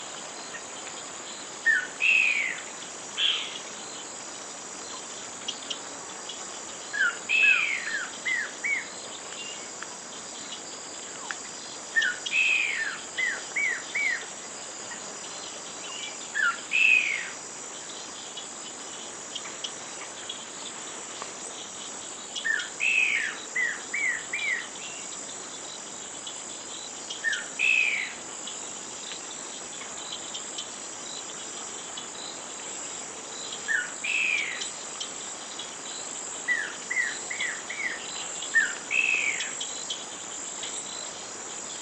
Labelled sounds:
Riparian Antbird (Cercomacroides fuscicauda)
- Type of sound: song
- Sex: female, male
- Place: Napo, Ecuador
- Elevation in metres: 360
- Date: 2014-04-20 16:00
- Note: In river island habitat next to Napo river. Lots of cane, tessalia and other bushes. The female responded most aggressively to playback of this call. Both sexes seen